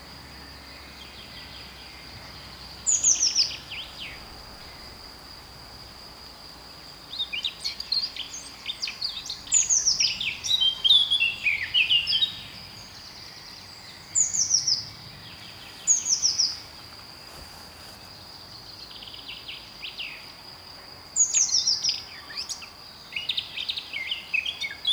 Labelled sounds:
Eurasian Blackcap (Sylvia atricapilla)